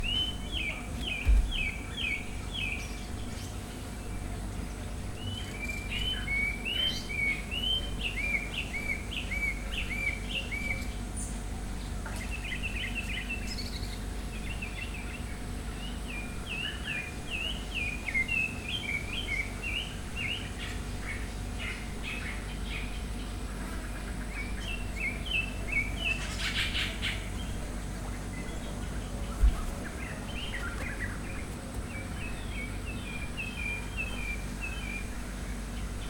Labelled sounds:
African Thrush (Turdus pelios)
- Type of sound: song
- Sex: male
- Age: adult
- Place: Mangrove adyacent to the hotel, Hotel Gites de Kribi, Cameroon
- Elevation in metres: 10
- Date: 2019-03-20 08:00
- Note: Male singing inside the mangrove. Close to the water perched in a small exposed branch. Perhaps a territorial song